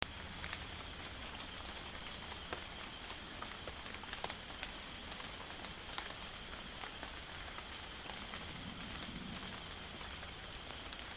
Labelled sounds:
Golden Tanager (Tangara arthus)
- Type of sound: call
- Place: La Luchata, above Galan, Serrania de los Yariguies, Santander, Colombia
- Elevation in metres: 2000